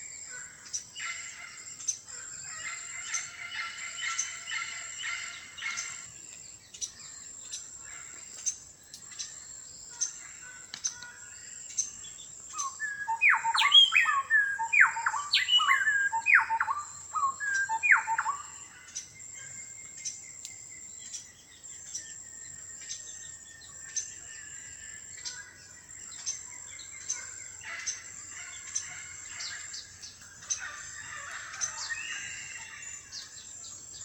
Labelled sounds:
Black-bellied Wren (Pheugopedius fasciatoventris)
- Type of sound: call, song
- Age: adult, juvenile
- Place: Pipeline Road, Soberania National Park, Panama
- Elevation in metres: 70
- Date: 2020-07-23 07:45
- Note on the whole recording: A recently fledged young wren (with a brown chest and belly) called incessantly as it followied around its parents. The adults sang here many times as well (first time at 1:22)